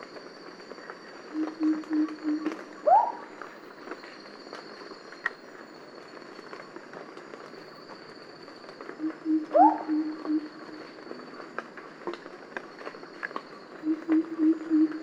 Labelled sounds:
Sunda Scops Owl (Otus lempiji)
- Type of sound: song